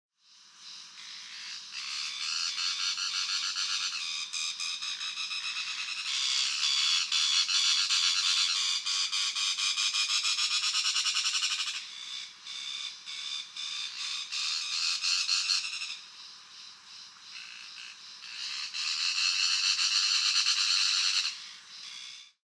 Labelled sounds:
Fire-tufted Barbet (Psilopogon pyrolophus)
- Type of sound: song
- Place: Old road area. Fraser's Hill (Bukit Fraser), Pahang, Malaysia
- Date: 2014-05-25 17:00